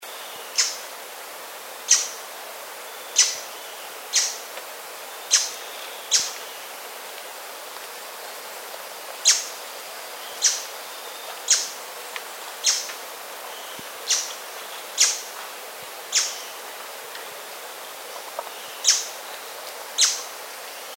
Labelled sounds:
Buff-browed Foliage-gleaner (Syndactyla rufosuperciliata)
- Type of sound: call
- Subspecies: rufosuperciliata
- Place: Parque Estadual Intervales, SP, Brazil
- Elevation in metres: 850
- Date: 2005-05-19 10:00